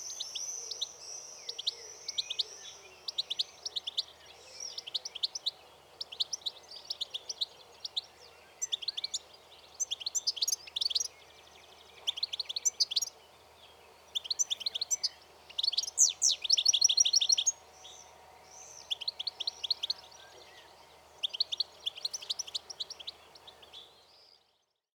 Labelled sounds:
European Goldfinch (Carduelis carduelis)
- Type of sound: song